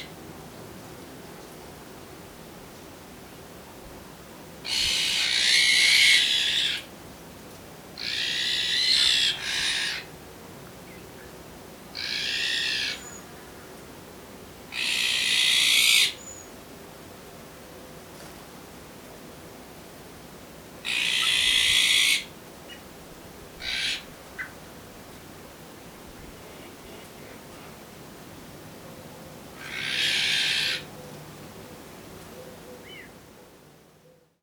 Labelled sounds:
Iberian Magpie (Cyanopica cooki)
- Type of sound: call